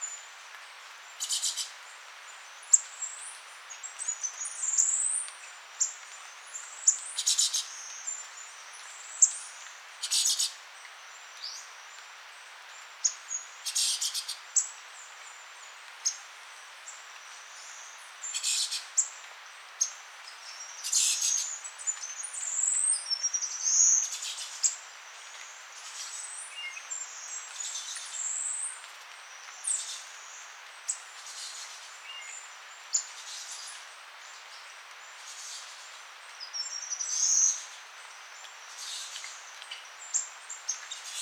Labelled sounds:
Ochre-breasted Tanager (Chlorothraupis stolzmanni)
- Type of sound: call